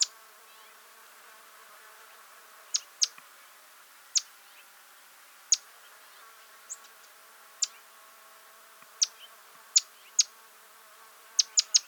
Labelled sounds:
Verdin (Auriparus flaviceps)
- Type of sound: call